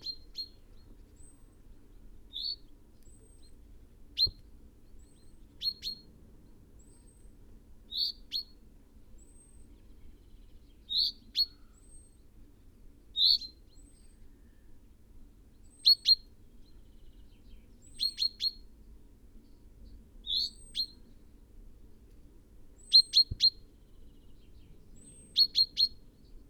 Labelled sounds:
Common Chaffinch (Fringilla coelebs)
- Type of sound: call
- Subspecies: coelebs
- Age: adult
- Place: Ryedale District (near Weaverthorpe), North Yorkshire, England, United Kingdom
- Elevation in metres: 90
- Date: 2022-04-03 06:37